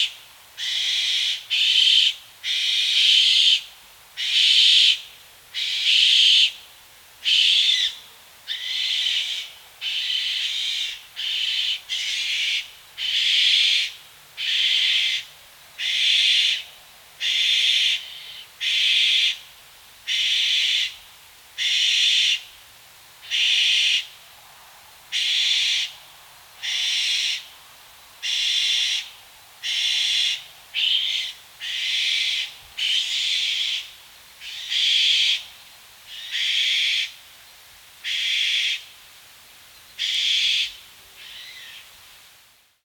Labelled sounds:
Australian Masked Owl (Tyto novaehollandiae)